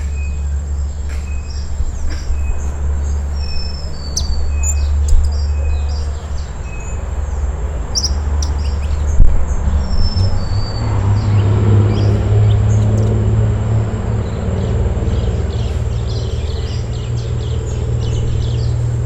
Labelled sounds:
Scaly-breasted Hummingbird (Phaeochroa cuvierii)
- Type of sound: song